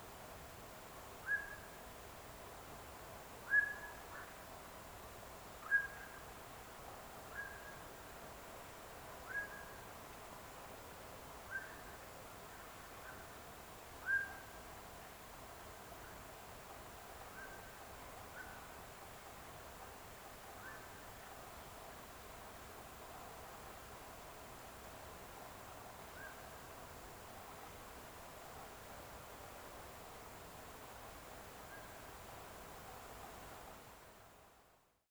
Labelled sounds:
Black-crowned Night Heron (Nycticorax nycticorax)
- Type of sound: nocturnal flight call